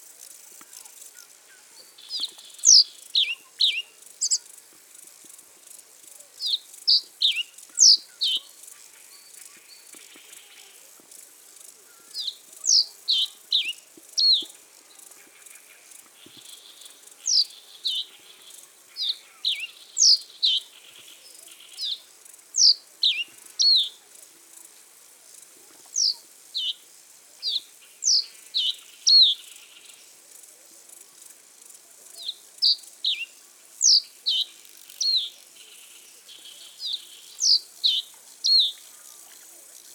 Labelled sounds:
Common Reed Bunting (Emberiza schoeniclus)
- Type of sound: song